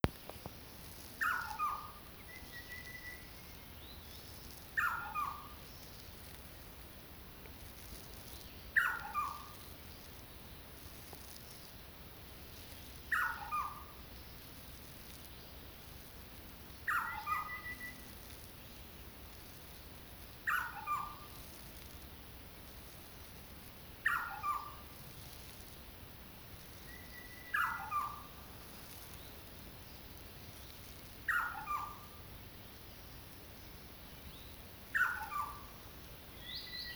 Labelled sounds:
Black-necklaced Scimitar Babbler (Erythrogenys erythrocnemis)
- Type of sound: song
- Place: Taiwan, Nantou County, Taiwan Province
- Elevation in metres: 2100
- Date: 2021-03-01 17:30